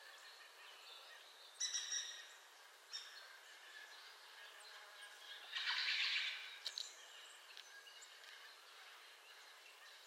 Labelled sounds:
Steller's Jay (Cyanocitta stelleri)
- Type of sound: call